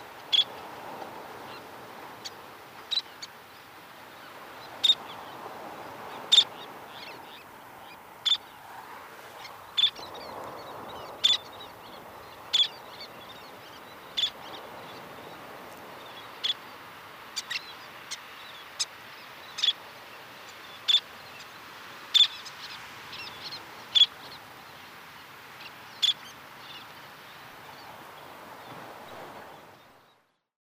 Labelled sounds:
Least Tern (Sternula antillarum)